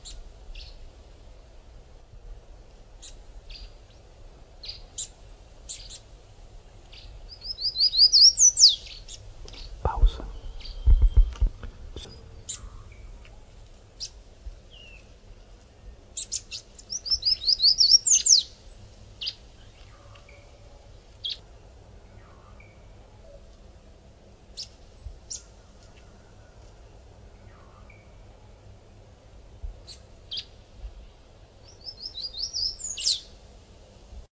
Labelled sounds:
Golden-crowned Warbler (Basileuterus culicivorus)